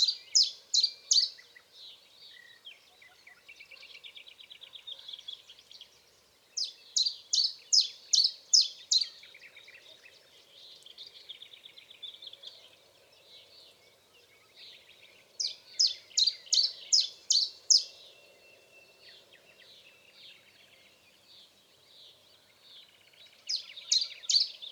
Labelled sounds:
Common Chiffchaff (Phylloscopus collybita)
- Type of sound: song